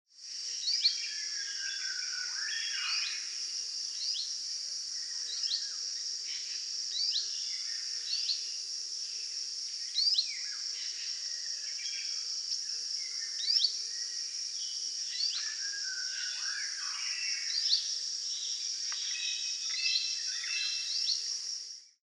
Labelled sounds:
Olive-backed Sunbird (Cinnyris jugularis)
- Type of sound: call
- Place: Mount Harriet NP, South Andaman County, Andaman and Nicobar Islands, India
- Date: 2017-04-23 6:15